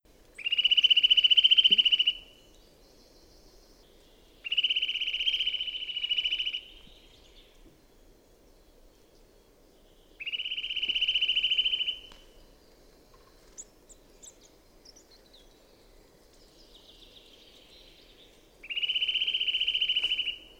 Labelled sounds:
Eurasian Nuthatch (Sitta europaea)
- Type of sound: song
- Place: Hästkullen, Bökemåla NR, Blekinge län, Sweden
- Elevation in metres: 120
- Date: 2020-04-11 10:30